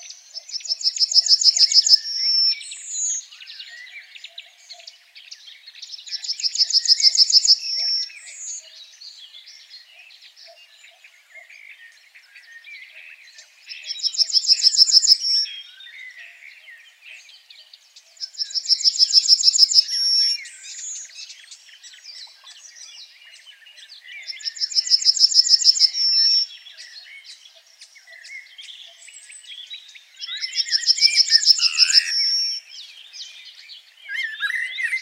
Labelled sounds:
Yellowhammer (Emberiza citrinella)
- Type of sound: song